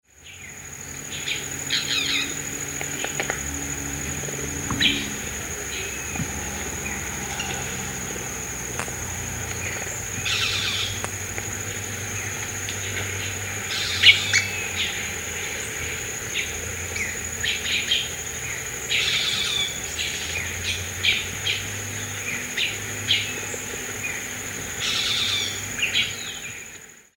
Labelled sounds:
Boat-billed Flycatcher (Megarynchus pitangua)
- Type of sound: call
- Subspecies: chrysogaster
- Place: Carchi: lower Chical road, Ecuador
- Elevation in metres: 1200
- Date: 1995-09-19 10:30